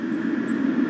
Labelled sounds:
Goldcrest (Regulus regulus)
- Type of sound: nocturnal flight call
- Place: 浙江省海盐县金星村, China
- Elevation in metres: 5
- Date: 2024-02-07 17:03
- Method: in net